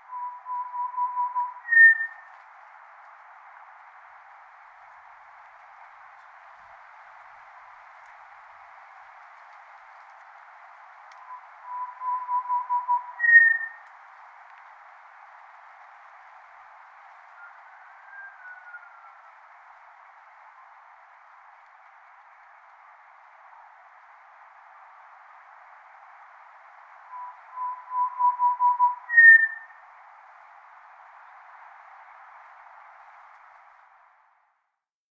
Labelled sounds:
Niceforo's Wren (Thryophilus nicefori)